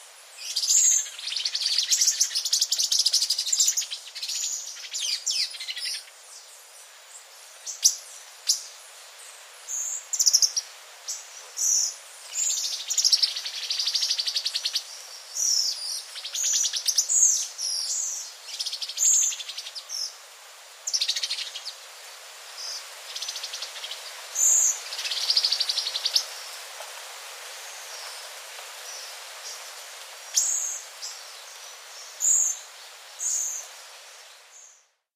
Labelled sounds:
Olive-green Tanager (Orthogonys chloricterus)
- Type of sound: call
- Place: 6km north of Perequê, RJ, Brazil
- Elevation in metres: 20
- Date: 2015-12-11 10:05
- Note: calls of a flock of min. 5 birds